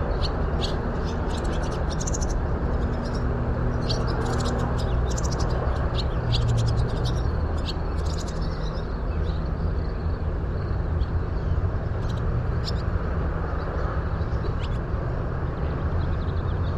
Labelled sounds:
Barn Swallow (Hirundo rustica)